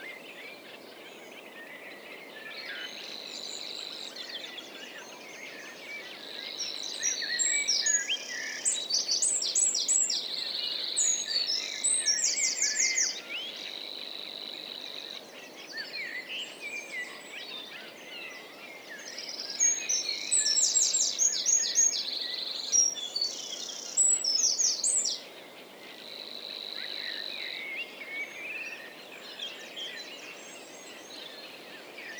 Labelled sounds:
Savi's Warbler (Locustella luscinioides)
- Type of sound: song
- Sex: male
- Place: East Devon District, Devon, England, United Kingdom
- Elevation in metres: 0
- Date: 2023-06-03 04:33
- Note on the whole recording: Consistent "short reels" possibly 1st year male??